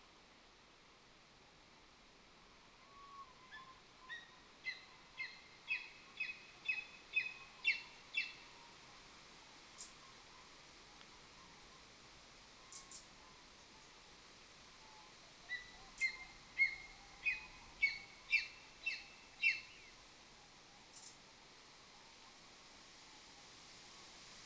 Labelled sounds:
Greater Spotted Eagle (Clanga clanga)